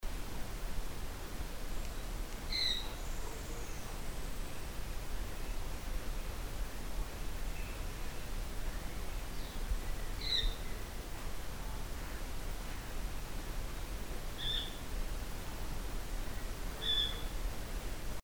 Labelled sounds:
Blue-fronted Parrotlet (Touit dilectissimus)
- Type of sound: call
- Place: Altos del Torreón, Altos de Cerro Azul, Panama
- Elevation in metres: 800
- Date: 2015-02-10 07:30
- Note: A lone bird in female plumage perched (possibly juvenile?). Called in this manner for 10 minutes. Man-made and wind noise